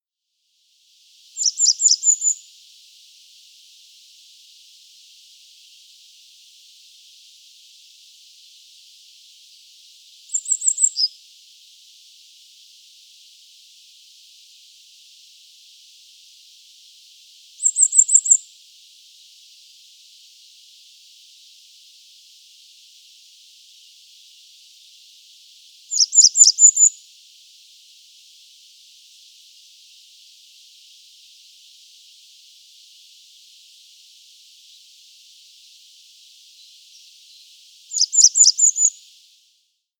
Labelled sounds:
Grey Wagtail (Motacilla cinerea)
- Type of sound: song
- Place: Tromsdalen, Verdal, Nord-Trøndelag, Norway
- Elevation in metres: 260
- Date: 2016-05-09 07:30